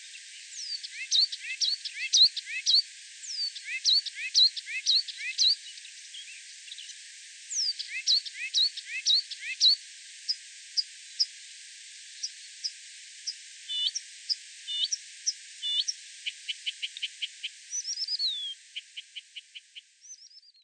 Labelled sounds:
Blyth's Reed Warbler (Acrocephalus dumetorum)